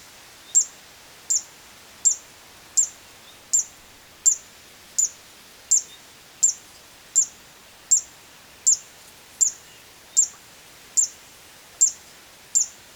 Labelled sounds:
Zitting Cisticola (Cisticola juncidis)
- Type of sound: flight call